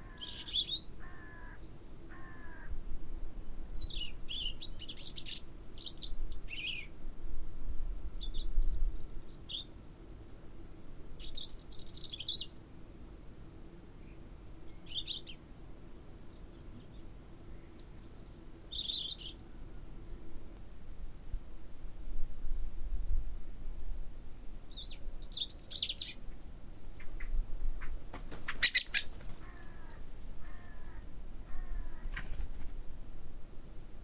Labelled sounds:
European Robin (Erithacus rubecula)
- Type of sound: song